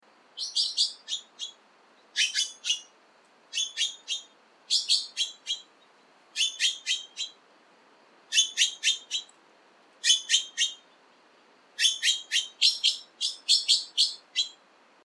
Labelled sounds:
Taiwan Blue Magpie (Urocissa caerulea)
- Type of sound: call
- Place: Pinglin District, New Taipei City, Taiwan
- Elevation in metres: 360
- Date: 2011-10-31 10:00